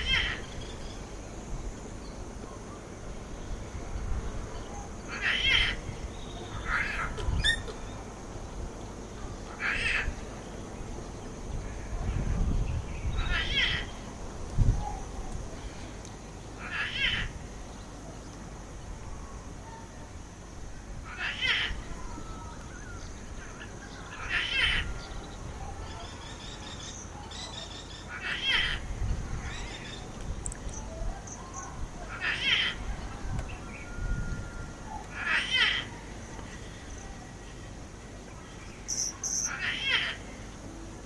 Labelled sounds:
Splendid Starling (Lamprotornis splendidus)